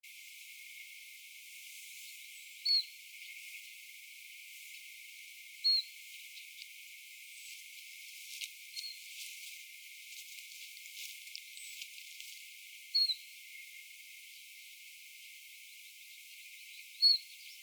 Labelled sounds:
Common Chiffchaff (Phylloscopus collybita)
- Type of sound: call
- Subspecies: tristis
- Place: Cheboksary, gorod Cheboksary, Республика Чувашская - Чувашия, Russian Federation
- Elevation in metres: 190
- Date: 2016-09-30 10:00